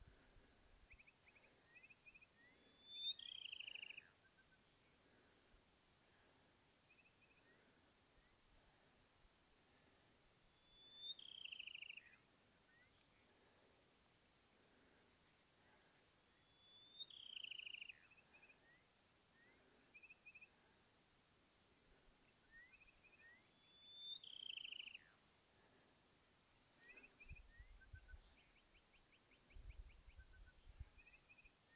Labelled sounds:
African Rock Pipit (Anthus crenatus)
- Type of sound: song